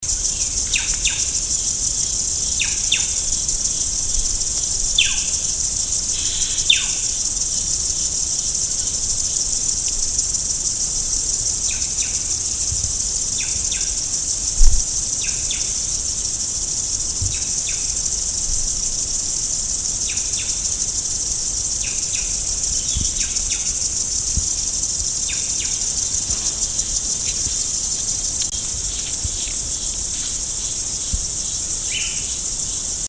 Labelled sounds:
Plush-crested Jay (Cyanocorax chrysops)
- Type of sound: call
- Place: Puerto Canoas, Iguazú, Misiones, Argentina
- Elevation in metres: 220
- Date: 2005-01-24 12:30